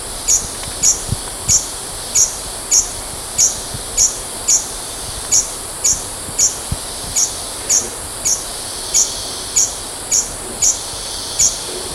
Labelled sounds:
Long-billed Hermit (Phaethornis longirostris)
- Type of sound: song